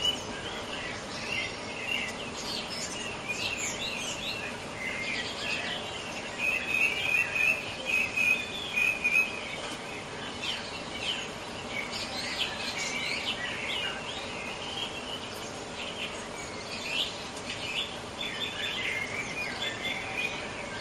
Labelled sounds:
Song Thrush (Turdus philomelos)
- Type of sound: song